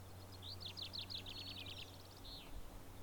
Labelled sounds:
Common Chaffinch (Fringilla coelebs)
- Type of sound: song
- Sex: male
- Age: adult
- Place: Arrondissement de Grenoble (near Corrençon-en-Vercors), Isere, Auvergne-Rhône-Alpes, France
- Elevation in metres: 1700
- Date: 2023-06-15 09:57